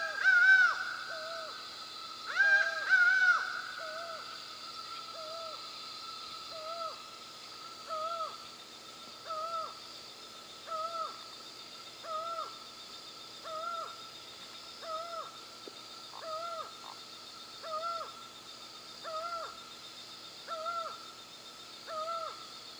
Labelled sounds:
Laughing Falcon (Herpetotheres cachinnans)
- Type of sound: duet